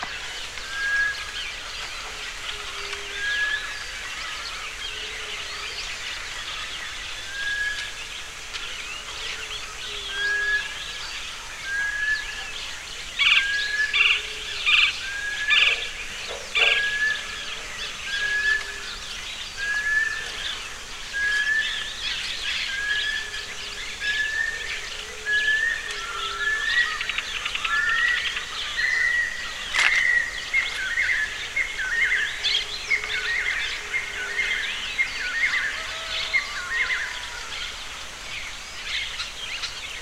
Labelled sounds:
Singing Quail (Dactylortyx thoracicus)
- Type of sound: song
- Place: El Salto area, San Luis Potosí, Mexico
- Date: 2000-06-07 10:00
- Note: ID certainty 100%. (Archiv. tape 104 side B track 52 seq. A)